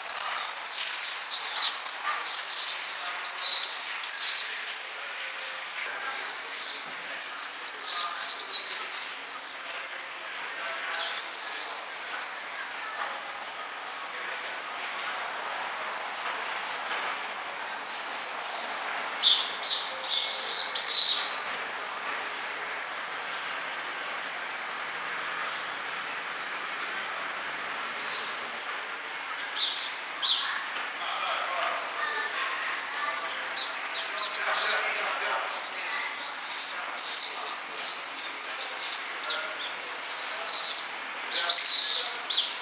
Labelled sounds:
Pallid Swift (Apus pallidus)